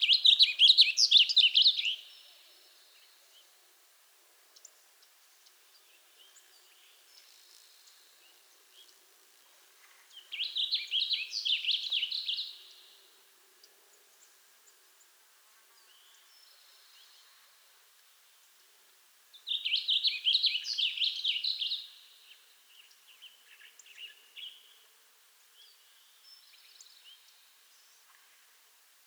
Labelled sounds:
Blue Grosbeak (Passerina caerulea)
- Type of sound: song